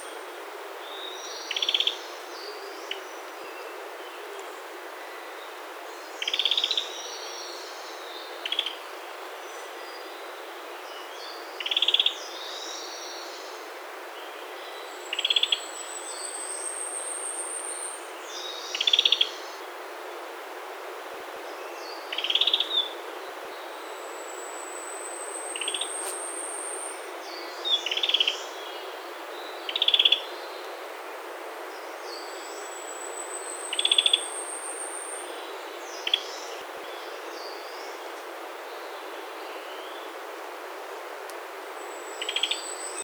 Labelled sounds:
Narcissus Flycatcher (Ficedula narcissina)
- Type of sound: call